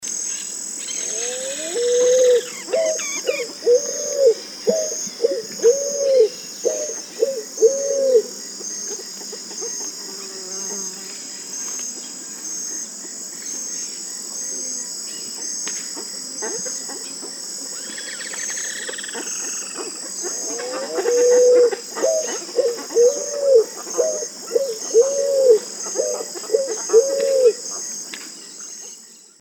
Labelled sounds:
Picazuro Pigeon (Patagioenas picazuro)
- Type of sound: song
- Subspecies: picazuro
- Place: Aquidauana, MS. Fazenda Aguapé, Brazil
- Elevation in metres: 128
- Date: 2004-07-12 16:29
- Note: Po‹o. Gallery forest along a waterway